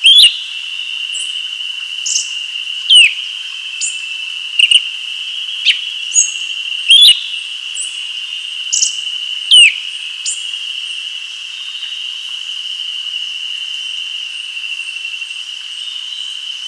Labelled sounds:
Black-hooded Thrush (Turdus olivater)
- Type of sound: song
- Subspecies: sanctaemartae
- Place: road towards San Lorenzo ridge, above El Dorado, Santa Marta, Magdalena, Colombia
- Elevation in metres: 2200
- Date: 2019-05-31 07:50